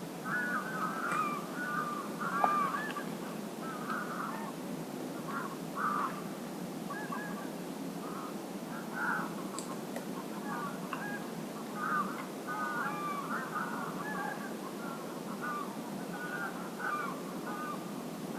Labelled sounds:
Greylag Goose (Anser anser)
- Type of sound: flight call